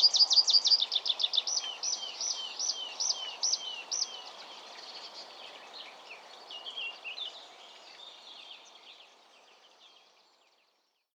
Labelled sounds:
Tree Pipit (Anthus trivialis)
- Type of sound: song